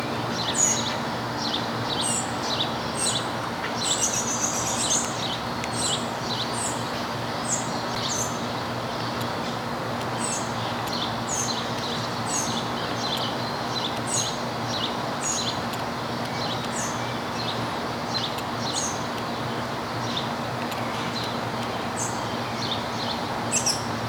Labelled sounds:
Bronzed Cowbird (Molothrus aeneus)
- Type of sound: begging call
- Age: juvenile
- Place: Universidad Michoacana university campus, Morelia, Mexico
- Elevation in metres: 1900
- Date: 2012-06-15 11:00
- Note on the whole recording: Noise filtered. Urban park. Fledgling calls. Also his foster parent, a Melozone fusca